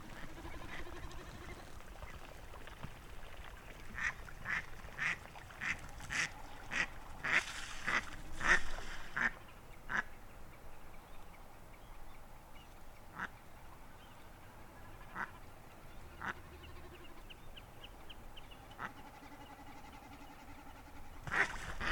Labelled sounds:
Mallard (Anas platyrhynchos)
- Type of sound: alarm call, distraction display
- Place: Belmullet, Mayo, County Mayo, Ireland
- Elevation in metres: 10
- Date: 2022-06-06 00:30